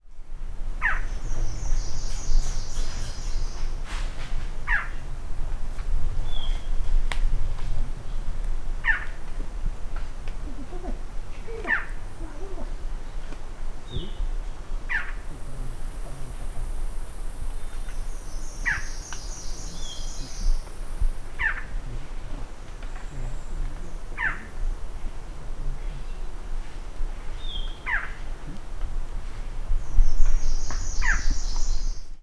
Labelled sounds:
Uniform Antshrike (Thamnophilus unicolor)
- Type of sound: call
- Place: Paz de las Aves, Pichincha, Ecuador
- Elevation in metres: 1800
- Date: 2023-11-13 10:06